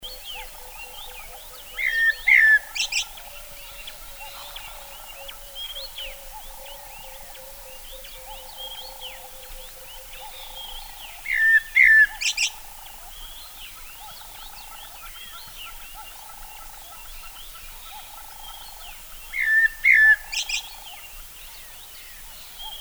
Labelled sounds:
Bare-eyed Thrush (Turdus tephronotus)
- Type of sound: song
- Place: Dawa river, Ethiopia
- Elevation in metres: 1500
- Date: 2011-11-11 07:45
- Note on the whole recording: Pleasant songster after much of the morning choir had ceased